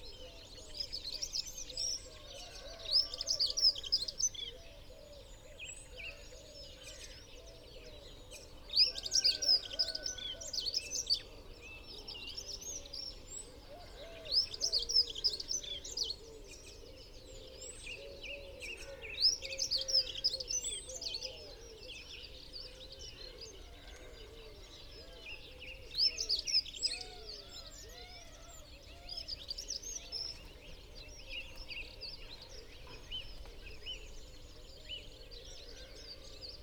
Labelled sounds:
Dunnock (Prunella modularis)
- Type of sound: call